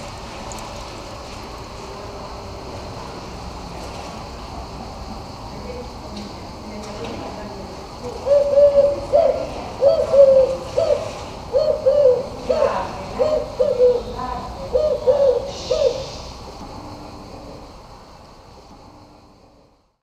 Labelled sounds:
Eurasian Collared Dove (Streptopelia decaocto)
- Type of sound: song